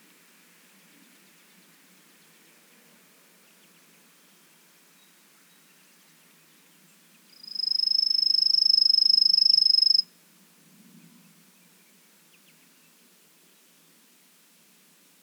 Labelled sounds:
Chipping Sparrow (Spizella passerina)
- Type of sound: song